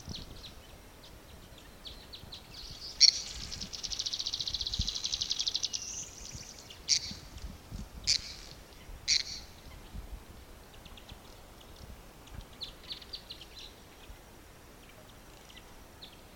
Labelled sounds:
Whiskered Tern (Chlidonias hybrida)
- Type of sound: call